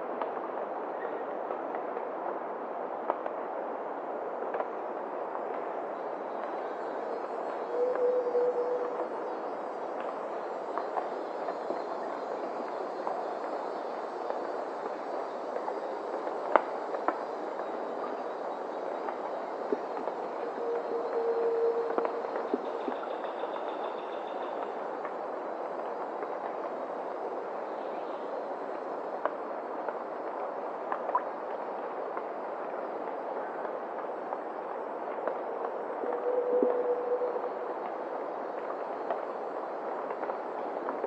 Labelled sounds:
Variegated Antpitta (Grallaria varia)
- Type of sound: song